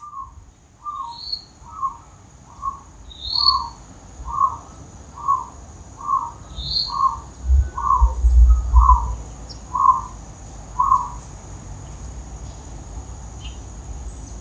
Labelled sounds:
Zebra Dove (Geopelia striata)
- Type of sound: call, song, display call or song
- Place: Stapok area of Batu Kawa, Bahagian Kuching, Sarawak, Malaysia
- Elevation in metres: 20
- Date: 2018-10-20 06:50